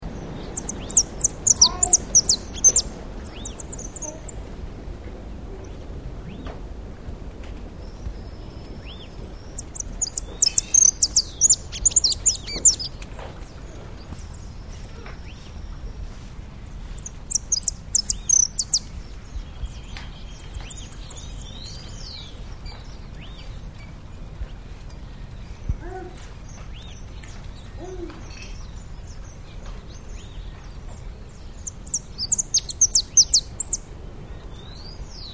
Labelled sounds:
Saffron Finch (Sicalis flaveola)
- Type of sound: song
- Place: Samaipata, Santa Cruz, Bolivia
- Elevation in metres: 1630
- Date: 1992-12-28
- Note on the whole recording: And one in background